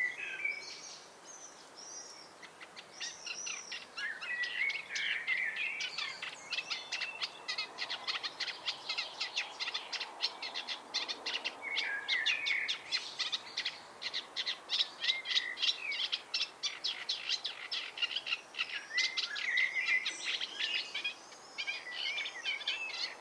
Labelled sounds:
Eurasian Reed Warbler (Acrocephalus scirpaceus)
- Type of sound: song